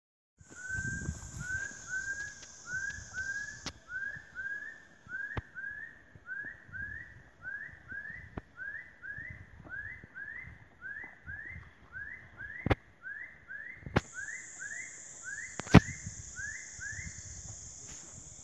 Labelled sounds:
Hill Partridge (Arborophila torqueola)
- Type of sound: alarm call
- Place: Jeolikote, Nainital, Uttarakhand, India
- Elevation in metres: 1300
- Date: 2016-10-19 06:00
- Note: assuming it to be an alarm call since we were near the bird. Not sure